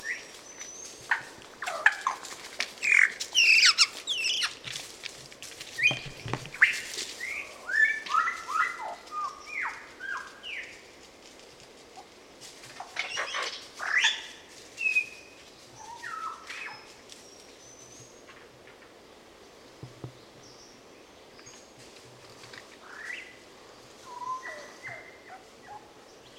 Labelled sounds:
Albert's Lyrebird (Menura alberti)
- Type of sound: call
- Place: O'Reilly, Scenic Rim Regional, Queensland, Australia
- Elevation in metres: 900
- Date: 2019-11-18 07:30
- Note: 2 birds running after